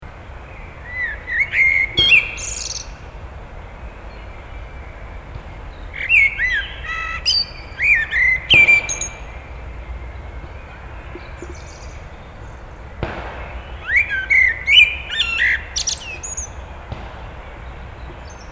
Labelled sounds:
Common Blackbird (Turdus merula)
- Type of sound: song
- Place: Rijswijkse Bos, Rijswijk, ZH, Netherlands
- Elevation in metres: 0
- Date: 2010-05-08 20:00
- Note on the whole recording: boxing training in the back(!)